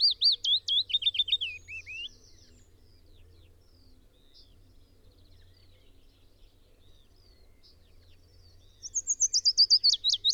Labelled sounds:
Willow Warbler (Phylloscopus trochilus)
- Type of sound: song